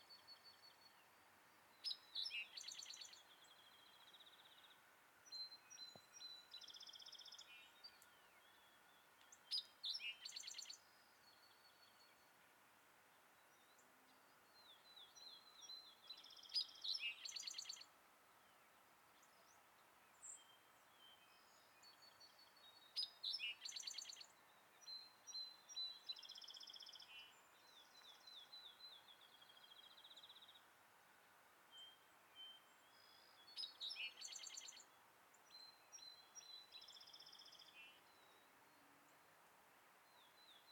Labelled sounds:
Eastern Towhee (Pipilo erythrophthalmus)